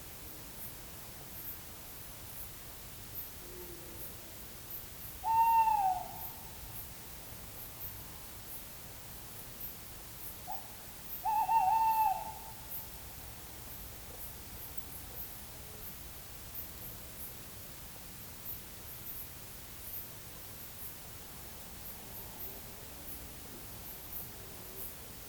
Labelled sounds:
Tawny Owl (Strix aluco)
- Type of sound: song